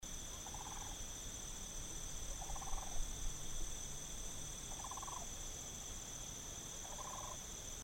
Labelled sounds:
Sandhill Crane (Antigone canadensis)
- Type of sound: call
- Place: Fish Point State Wildlife Area, United States
- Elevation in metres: 180
- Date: 2015-09-10 12:30